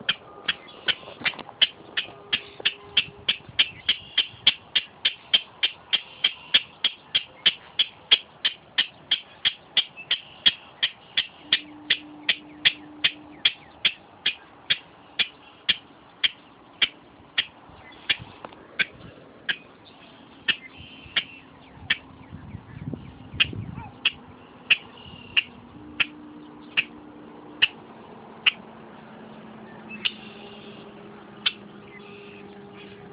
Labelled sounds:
Clapper Rail (Rallus crepitans)
- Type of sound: call
- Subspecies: crepitans
- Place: Galilee, Narragansett, Washington County, Rhode Island, United States
- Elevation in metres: 0
- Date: 2012-03-20 17:15